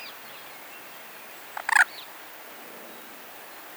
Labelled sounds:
Common Moorhen (Gallinula chloropus)
- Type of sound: call
- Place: Gif-sur-Yvette, Essonne, Île-de-France, France
- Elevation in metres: 70
- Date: 2020-03-01 19:30